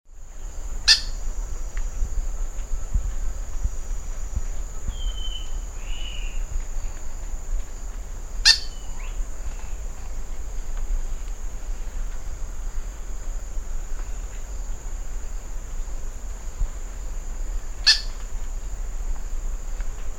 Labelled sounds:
Little Cuckoo (Coccycua minuta)
- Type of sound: call
- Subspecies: minuta
- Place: Amazonia Lodge, Alto Madre de Dios, Peru
- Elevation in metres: 550
- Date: 2009-06-24 11:05
- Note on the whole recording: After rain, drying itself with wings spread on open perch